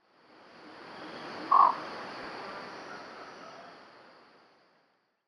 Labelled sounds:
Chinese Pond Heron (Ardeola bacchus)
- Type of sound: flight call
- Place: Dam lake and forest SW of Sangthong, Vientiane Prefecture, Laos
- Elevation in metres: 190
- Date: 2022-03-28 09:00